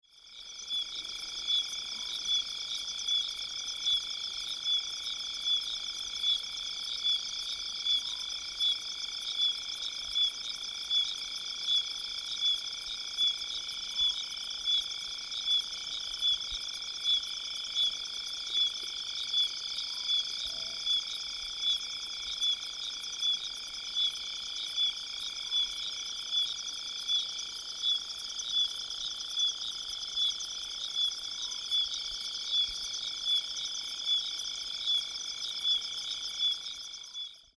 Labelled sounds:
Sombre Nightjar (Caprimulgus fraenatus)
- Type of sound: call
- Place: Gayo (village), Ethiopia
- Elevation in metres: 1400
- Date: 2013-04-25 21:00
- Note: Commonest nightjar encountered here. Relatively faint in recording